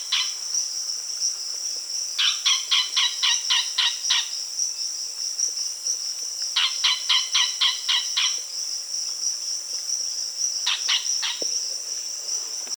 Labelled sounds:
Sulphur-bellied Tyrant-Manakin (Neopelma sulphureiventer)
- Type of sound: call